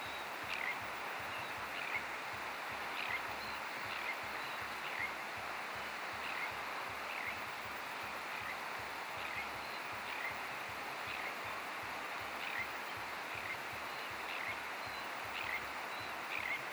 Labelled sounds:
Sandwich Tern (Thalasseus sandvicensis)